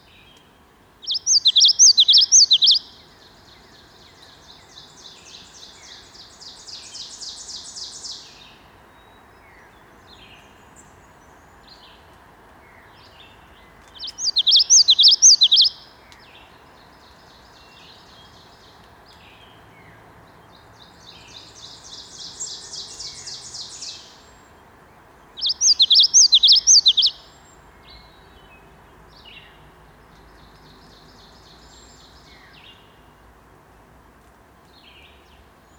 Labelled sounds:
Common Yellowthroat (Geothlypis trichas)
- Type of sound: song